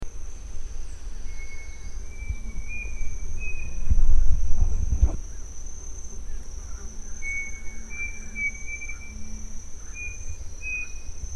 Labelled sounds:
Pavonine Cuckoo (Dromococcyx pavoninus)
- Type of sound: song
- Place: Forestal Belga (Cruce Caballero), San Pedro, Misiones, Argentina
- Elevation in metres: 420
- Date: 2019-10-10 10:00
- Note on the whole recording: BLL513-15 "AVES ARGENTINAS/AOP Inventario Fauna"